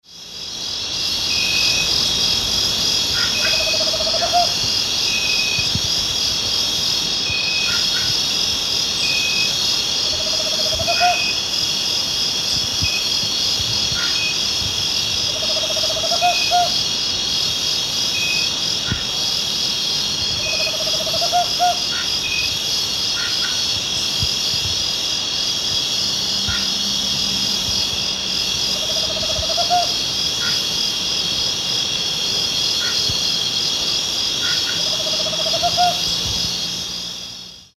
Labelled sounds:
Tropical Screech Owl (Megascops choliba)
- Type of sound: song
- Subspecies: cruciger
- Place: Napo: 3 km NW Guagua Sumaco, Ecuador
- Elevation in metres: 1260